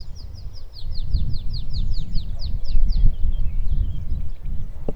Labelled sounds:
Atlantic Canary (Serinus canaria)
- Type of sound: song
- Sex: male
- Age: adult
- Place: MH68A_2, São Bartolomeu de Regatos, Angra do Heroísmo, Portugal
- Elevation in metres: 200
- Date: 2023-06-22 10:32